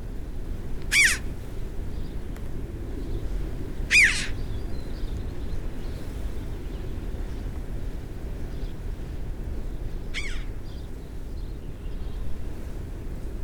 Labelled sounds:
Red-billed Chough (Pyrrhocorax pyrrhocorax)